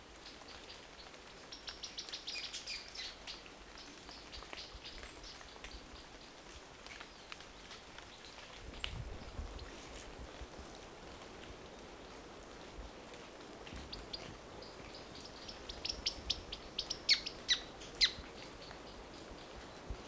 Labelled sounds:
White-throated Tyrannulet (Mecocerculus leucophrys)
- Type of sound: call
- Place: Finca Suasie Birdwatching & Lodging, La Calera, Cundinamarca, Colombia
- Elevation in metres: 3100
- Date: 2023-03-12 08:00